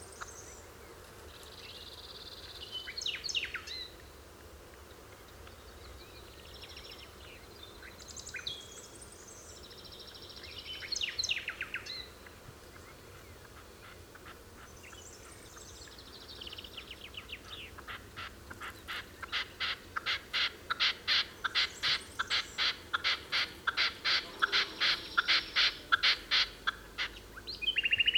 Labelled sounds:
Red-legged Partridge (Alectoris rufa)
- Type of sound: song